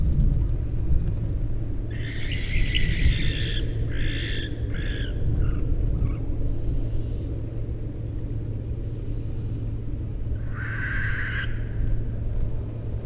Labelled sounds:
Western Barn Owl (Tyto alba)
- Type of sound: call, nocturnal flight call
- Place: Nationalparkzentrum Wattenmeer (near Cuxhaven), Niedersachsen, Germany
- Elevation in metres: 10
- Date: 2023-08-15 02:30